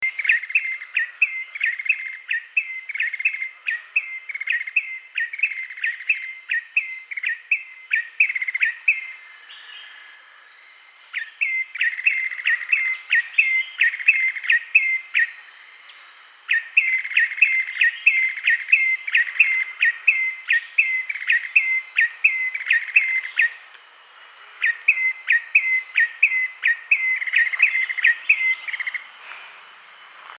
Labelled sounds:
Rufous-tailed Tailorbird (Orthotomus sericeus)
- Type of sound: song
- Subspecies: hesperius
- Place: Johor, Panti Forest Reserve, Bunker Trail, c.1km, Malaysia
- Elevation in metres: 30
- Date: 2013-03-23 08:22